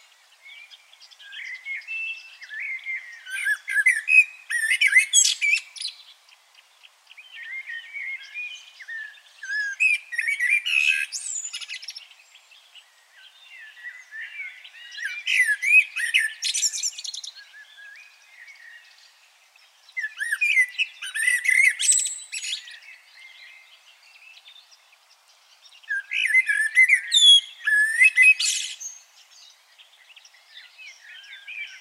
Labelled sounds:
Common Blackbird (Turdus merula)
- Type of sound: song